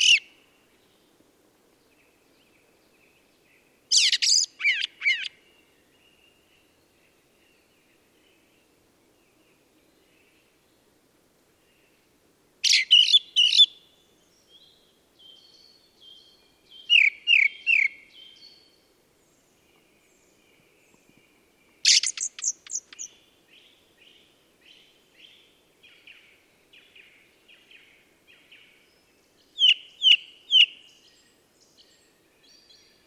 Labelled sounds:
Ring Ouzel (Turdus torquatus)
- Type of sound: song